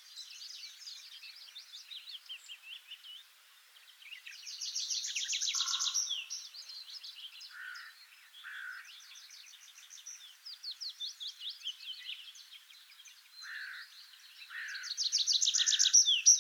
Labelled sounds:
Tree Pipit (Anthus trivialis)
- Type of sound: song